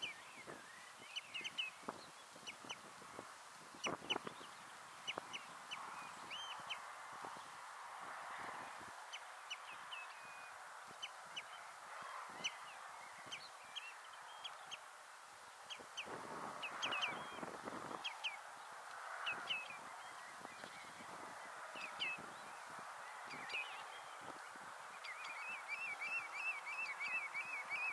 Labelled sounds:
Common Redshank (Tringa totanus)